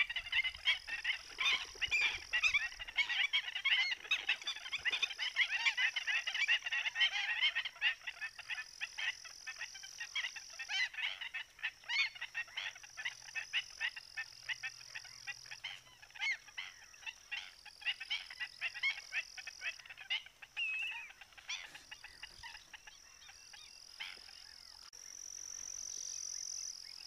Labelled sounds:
Black-winged Stilt (Himantopus himantopus)